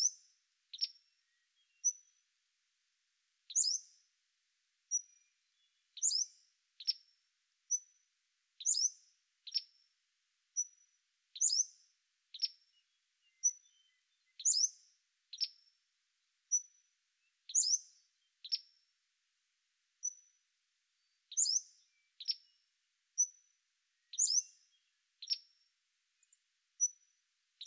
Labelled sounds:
Pacific-slope Flycatcher (Empidonax difficilis)
- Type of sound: song